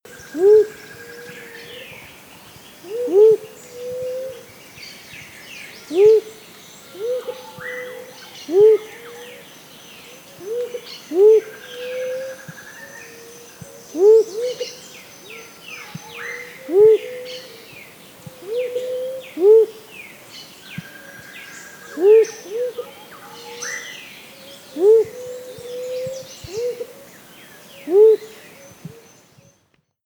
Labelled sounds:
Whooping Motmot (Momotus subrufescens)
- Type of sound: song
- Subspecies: subrufescens
- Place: Mana Dulce, Cundinamarca, Colombia
- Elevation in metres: 380
- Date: 2020-04-11 07:00